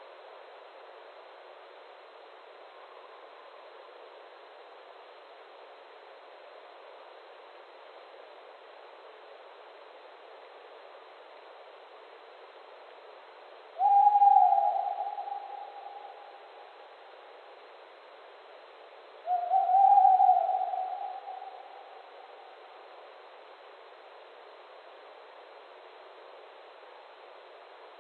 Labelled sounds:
Tawny Owl (Strix aluco)
- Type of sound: song